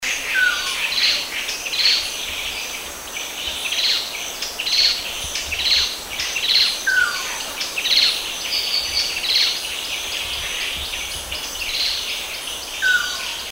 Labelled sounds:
Red-breasted Coua (Coua serriana)
- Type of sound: song
- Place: Chez Arol, Masoala NP, Madagascar
- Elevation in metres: 200
- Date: 2013-12-06 07:30